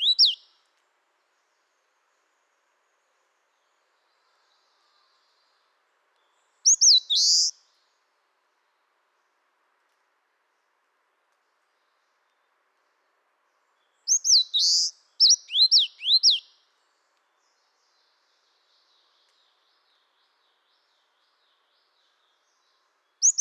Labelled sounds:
Eastern Crowned Warbler (Phylloscopus coronatus)
- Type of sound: song